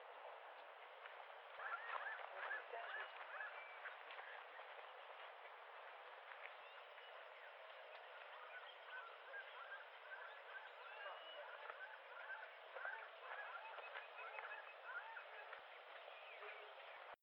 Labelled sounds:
Augur Buzzard (Buteo augur)
- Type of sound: call
- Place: Babati, Arusha Region, Tanzania
- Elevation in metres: 950
- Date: 2018-06-09 11:00
- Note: At the entrance to the park. Identification by Isaac Kilusu and James Bradley